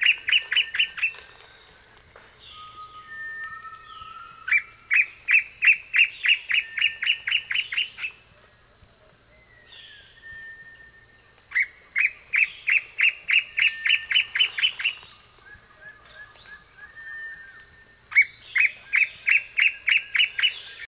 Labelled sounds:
Black Antbird (Cercomacroides serva)
- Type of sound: song